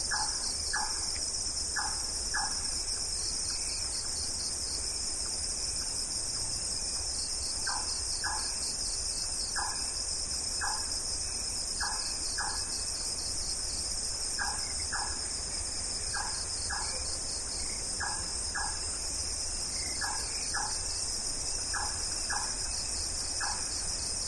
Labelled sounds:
Large-tailed Nightjar (Caprimulgus macrurus)
- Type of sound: song